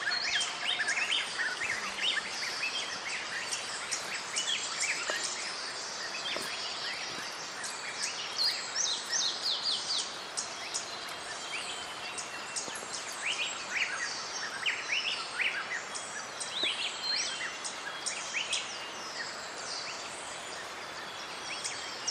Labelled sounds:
Plain-tailed Wren (Pheugopedius euophrys)
- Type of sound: song
- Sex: female, male
- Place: Distrito Metropolitano de Quito, Pichincha, Ecuador
- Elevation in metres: 3300
- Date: 2018-12-23 07:30
- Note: Natural song duet